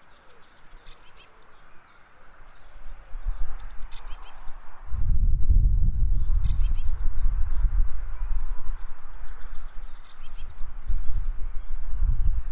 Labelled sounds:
Eurasian Blue Tit (Cyanistes caeruleus)
- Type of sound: song